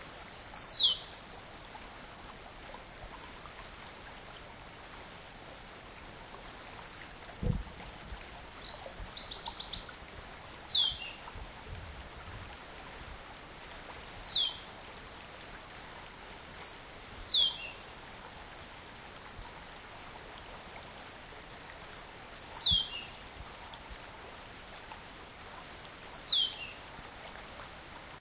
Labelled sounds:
Mountain Wagtail (Motacilla clara)
- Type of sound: song